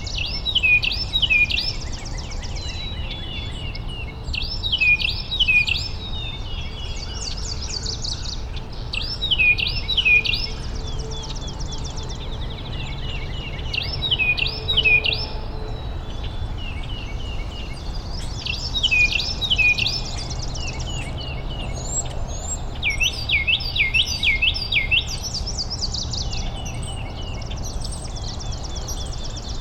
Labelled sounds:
Carolina Wren (Thryothorus ludovicianus)
- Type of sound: song